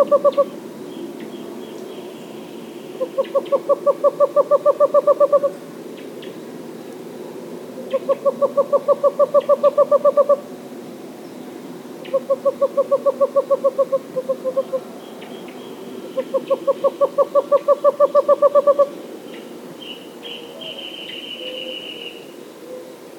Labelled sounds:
Western Screech Owl (Megascops kennicottii)